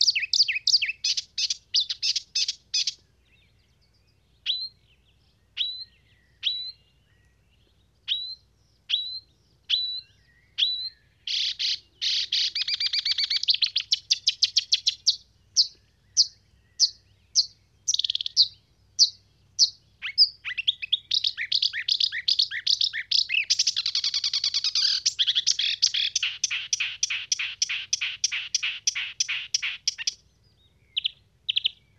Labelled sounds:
Marsh Warbler (Acrocephalus palustris)
- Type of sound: song